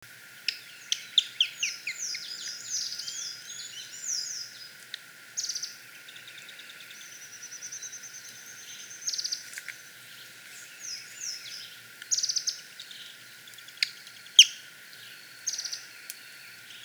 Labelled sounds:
Pearly-vented Tody-Tyrant (Hemitriccus margaritaceiventer)
- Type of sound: call, song
- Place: IPEF, Piracicaba, São Paulo, Brazil
- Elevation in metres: 600
- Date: 2019-09-30 06:30
- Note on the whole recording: FCF 2815